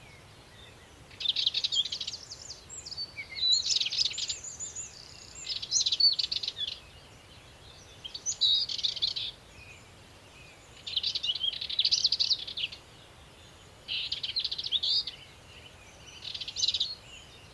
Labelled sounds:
Dartford Warbler (Curruca undata)
- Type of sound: song